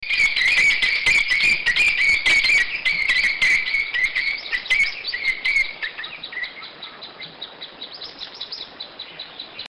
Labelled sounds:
Blue-bellied Parrot (Triclaria malachitacea)
- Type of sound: call
- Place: Fazenda Santa Rita, Parque Nacional da Serra do Itajaí, Indaial, Santa Catarina, Brazil
- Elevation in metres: 770
- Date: 2007-09-11